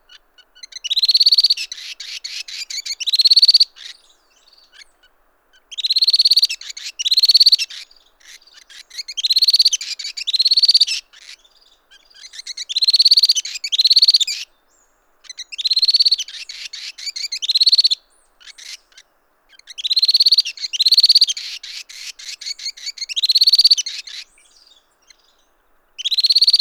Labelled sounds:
Eye-ringed Thistletail (Asthenes palpebralis)
- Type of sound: song